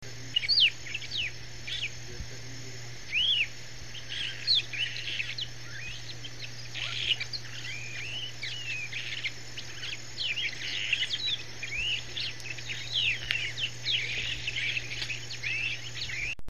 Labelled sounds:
Yellow-rumped Marshbird (Pseudoleistes guirahuro)
- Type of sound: call
- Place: Londrina - PR, Brazil
- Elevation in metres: 600
- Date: 2010-05-07 10:00